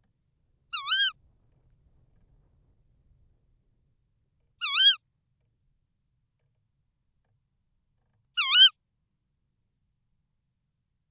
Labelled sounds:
Tawny Owl (Strix aluco)